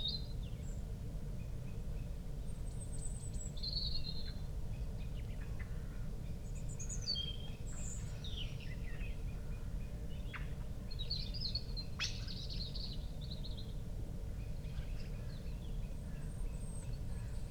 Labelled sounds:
European Robin (Erithacus rubecula)
- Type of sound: song